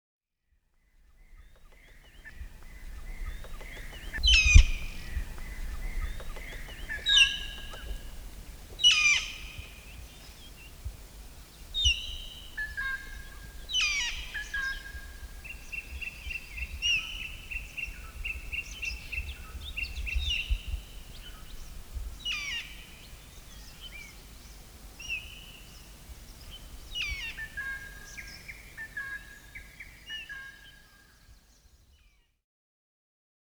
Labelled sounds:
Alexandrine Parakeet (Psittacula eupatria)
- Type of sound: call
- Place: Tmat Boey, Preah Vihear Province, Cambodia
- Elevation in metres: 100